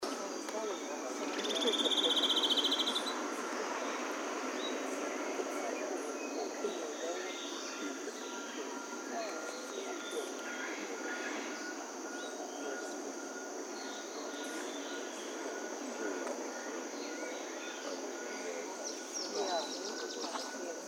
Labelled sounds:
Cinereous Becard (Pachyramphus rufus)
- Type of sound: song
- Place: Cotumbo road, Aragua, Venezuela
- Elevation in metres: 60
- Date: 2008-01-31 07:55
- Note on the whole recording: Response to playback from male in open semi-deciduous, disturbed forest and edge. Bird is perched about 20m up